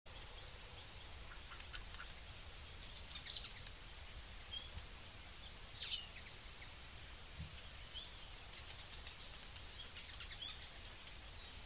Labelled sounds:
Common Linnet (Linaria cannabina)
- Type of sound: call, flight call, song
- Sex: female, male
- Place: arroyo algarbe, hinojos, huelva, andalucía, Spain
- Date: 2016-01-08
- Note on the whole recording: Parte 6 de 9. Como este arroyo posee árboles en medio de un intrincado zarzal allí los pardillos se sienten seguros para socializar, descansar y acudir por la noche a dormir. Este songscape de pardillo representa la actividad de estas aves allí a lo largo de la tarde, y a pesar de que se escuchan otras muchas especies el pardillo siempre está presente en mayor o menor medida. En general la zona es un cauce de arroyo casi seco, a penas con algunos charcos por la poca precipitación que ha habido este otoño, rodeado de todo un mosaico de ecosistemas. En parte de las orillas persiste lo que sería la vegetación natural, que serían grandes álamos, tarajales y carrizos, pero los agricultores han mondado gran parte de la estructura vegetal del cauce. Más allá se alternan pinares, restos de alcornocales, eriales, algún viñedo y cercados para ganado. El tramo en el que está hecha la grabación conserva un tipido zarzal alternado con carrizales y algunos álamos dentro de esa maraña vegetal. Además concserva algo de corriente y dado que tuvo agua en lo peor del verano estuvo actuando de bebedero